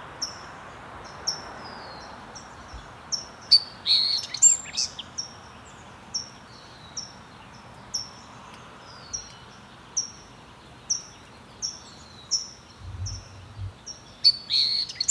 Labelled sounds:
Song Sparrow (Melospiza melodia)
- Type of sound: song